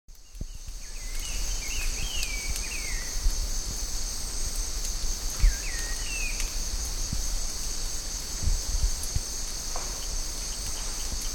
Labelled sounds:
Honeyguide Greenbul (Baeopogon indicator)
- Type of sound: song
- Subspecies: indicator
- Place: American University of Central Africa (AUCA), Equatorial Guinea
- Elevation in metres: 650
- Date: 2016-01-05 16:00
- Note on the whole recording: Distant bird singing while we were cutting trails. Beeping sounds are a GPS. Recorded in lowland rainforest within a floodplain